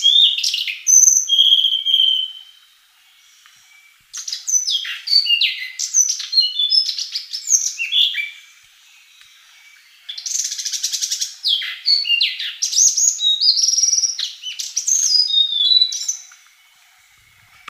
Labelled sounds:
Hainan Blue Flycatcher (Cyornis hainanus)
- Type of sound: song